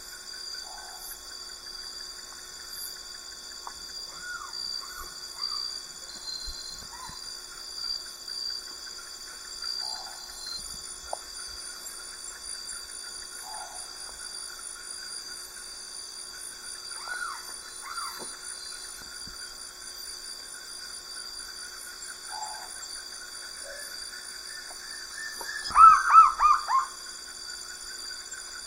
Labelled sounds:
Moluccan Owlet-nightjar (Aegotheles crinifrons)